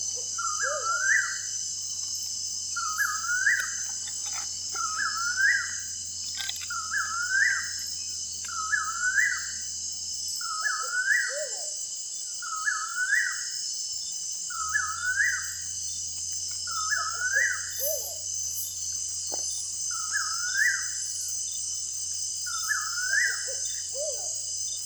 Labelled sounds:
Silky-tailed Nightjar (Antrostomus sericocaudatus)
- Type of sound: song
- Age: adult
- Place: Cidelândia, Reserva da Suzano, Maranhão: BR, Brazil
- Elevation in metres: 320
- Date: 2022-12-03 19:27
- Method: in the hand